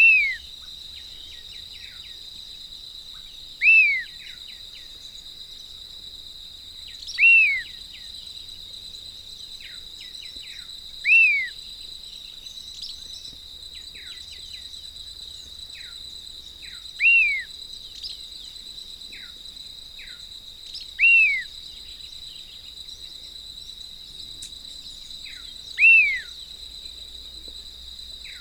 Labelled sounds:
Large Elaenia (Elaenia spectabilis)
- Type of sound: call